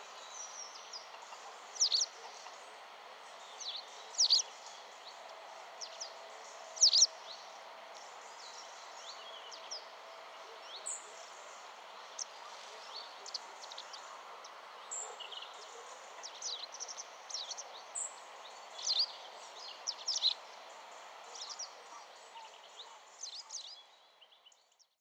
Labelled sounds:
White Wagtail (Motacilla alba)